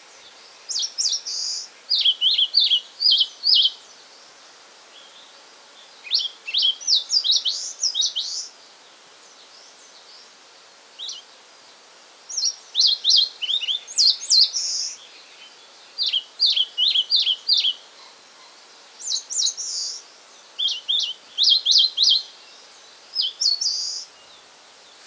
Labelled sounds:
Eastern Crowned Warbler (Phylloscopus coronatus)
- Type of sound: song